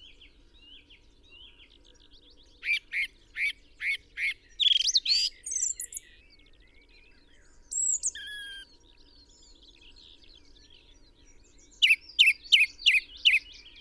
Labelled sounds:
Song Thrush (Turdus philomelos)
- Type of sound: song